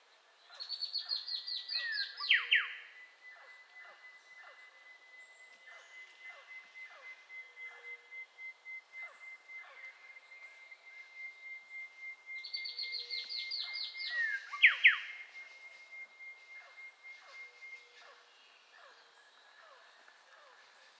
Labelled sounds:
Southern Nightingale-Wren (Microcerculus marginatus)
- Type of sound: song